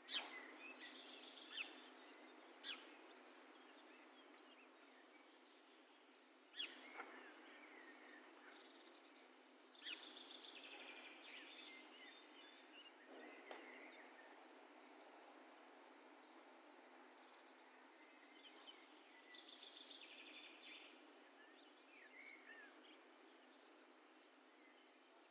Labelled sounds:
House Sparrow (Passer domesticus)